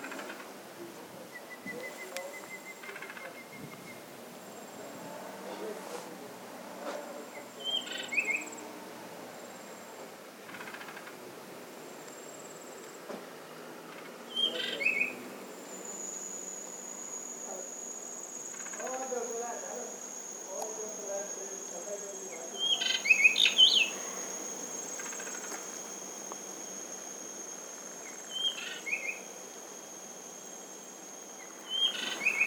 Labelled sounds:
Little Rock Thrush (Monticola rufocinereus)